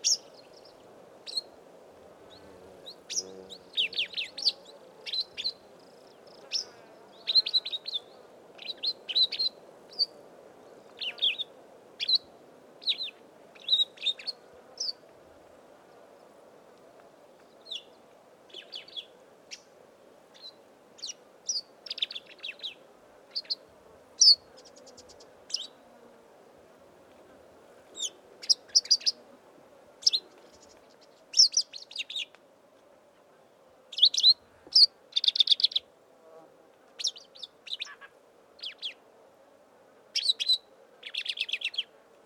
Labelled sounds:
Cape Wagtail (Motacilla capensis)
- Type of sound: song